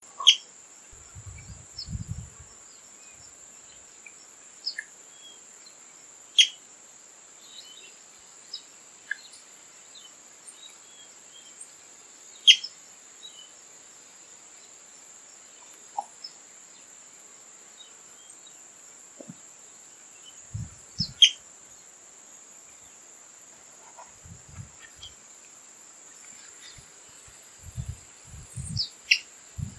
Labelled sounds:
Pearly-vented Tody-Tyrant (Hemitriccus margaritaceiventer)
- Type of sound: call
- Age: adult
- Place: Santa Rita do Novo Destino, Goiás, Chácara Jayrson, Brazil
- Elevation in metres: 500
- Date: 2020-01-21 10:21